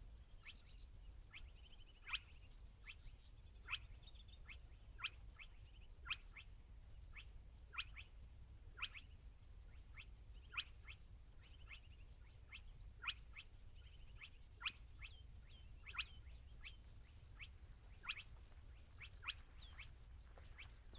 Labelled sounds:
Spotted Crake (Porzana porzana)
- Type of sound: song